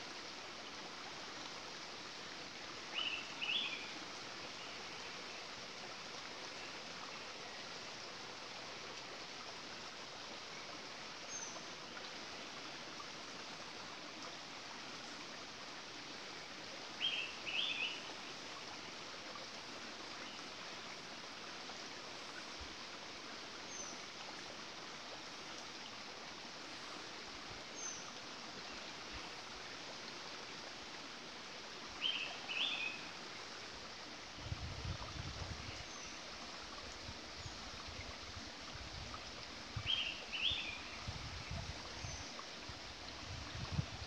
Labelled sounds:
Araripe Manakin (Antilophia bokermanni)
- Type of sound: song